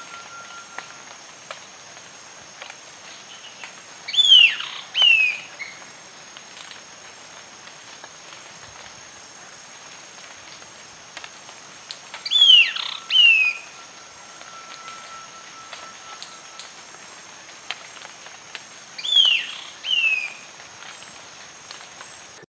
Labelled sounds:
Ringed Antpipit (Corythopis torquatus)
- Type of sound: song